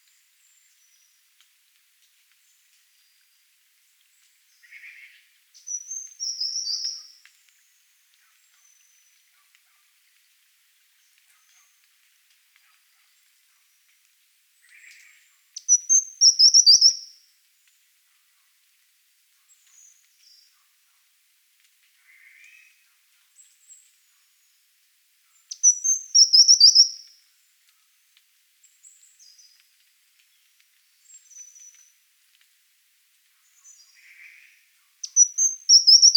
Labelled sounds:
Taiwan Cupwing (Pnoepyga formosana)
- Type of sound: song